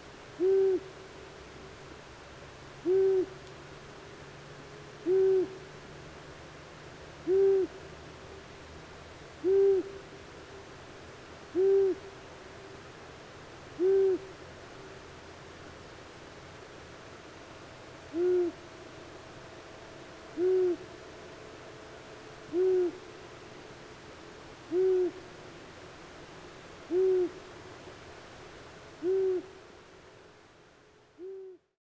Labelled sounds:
Long-eared Owl (Asio otus)
- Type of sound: song